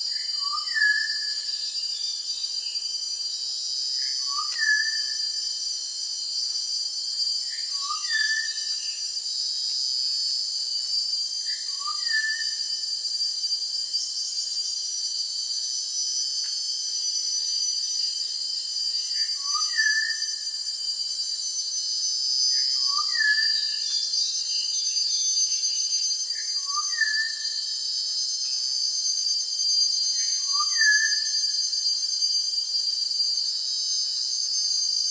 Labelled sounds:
Dark-throated Oriole (Oriolus xanthonotus)
- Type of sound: song